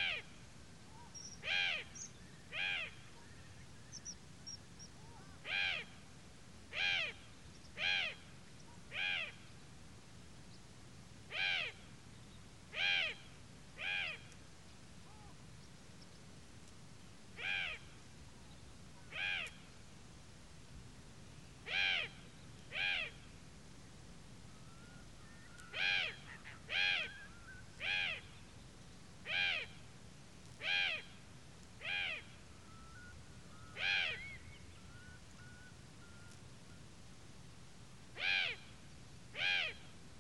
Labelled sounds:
Northern Raven (Corvus corax)
- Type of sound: call